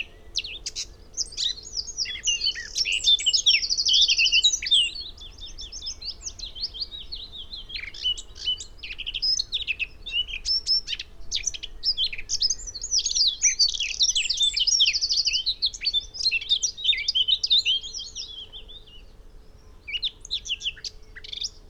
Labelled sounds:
Eurasian Blackcap (Sylvia atricapilla)
- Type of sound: song